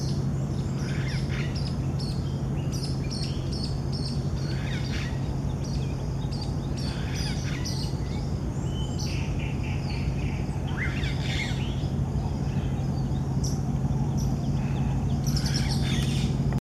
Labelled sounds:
Pied Kingfisher (Ceryle rudis)
- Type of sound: call, song
- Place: Forêt de Bängr-Weoogo, Ouagadougou, Burkina Faso
- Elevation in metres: 300
- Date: 2018-11-07 08:30
- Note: By the river. Taken from background of LTGS